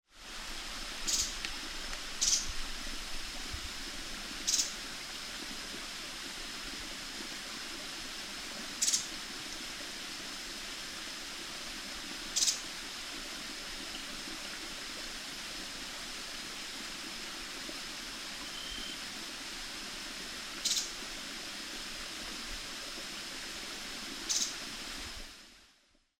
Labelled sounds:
Sharp-tailed Streamcreeper (Lochmias nematura)
- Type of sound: call
- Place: Wildsumaco, 5km NW Guagua Sumaco, Napo, Ecuador
- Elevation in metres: 1465
- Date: 2012-06-12 17:05